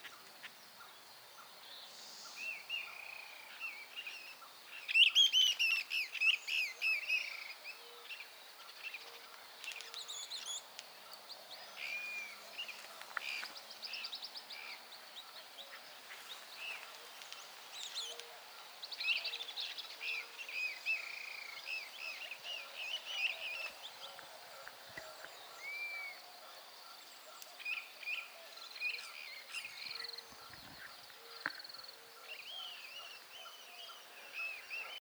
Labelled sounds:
Dusky-capped Flycatcher (Myiarchus tuberculifer)
- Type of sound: call